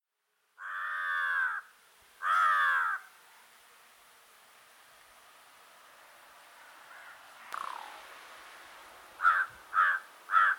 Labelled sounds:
Indian Jungle Crow (Corvus culminatus)
- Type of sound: call
- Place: Thiruvananthapuram, Thiruvananthapuram, Kerala, India
- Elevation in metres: 20
- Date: 2017-09-19 17:30
- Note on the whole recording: This is an usual call of the crow but in between the call an unusual call is made by the bird by bending the head and beak downwards, which is more like a grumbling noise. People believe that if this call is made by the crow, some visitors would visit their homestead shortly. This call has been mentioned in many songs and stories of the Malayalies